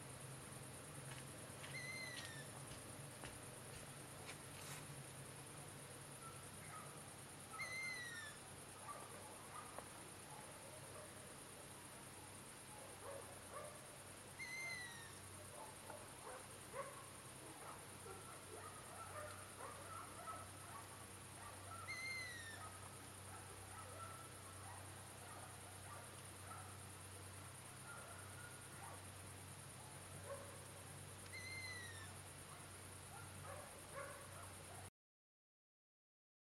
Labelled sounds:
Long-eared Owl (Asio otus)
- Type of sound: begging call